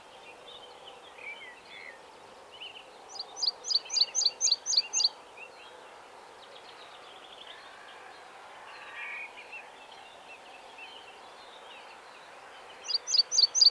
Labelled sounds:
Meadow Pipit (Anthus pratensis)
- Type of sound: song
- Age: adult
- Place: La Tranche-sur-Mer, Vendée, Pays de la Loire, France
- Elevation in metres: 0
- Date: 2022-06-11 07:00
- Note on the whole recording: Perched song